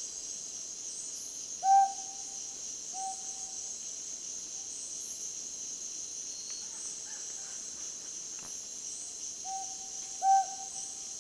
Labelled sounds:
Pemba Scops Owl (Otus pembaensis)
- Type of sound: song